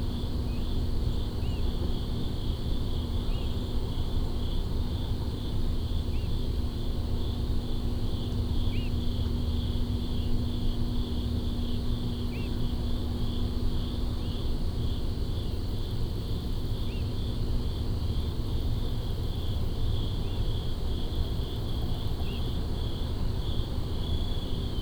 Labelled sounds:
Rose-breasted Grosbeak (Pheucticus ludovicianus)
- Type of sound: nocturnal flight call
- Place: Elkins Park, PA, United States
- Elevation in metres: 60
- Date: 2023-09-20 03:35